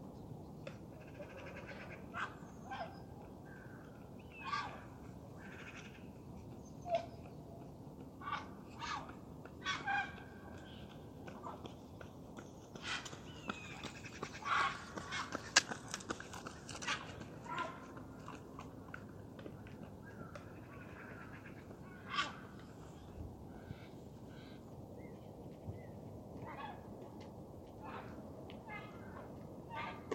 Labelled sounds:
Grey Heron (Ardea cinerea)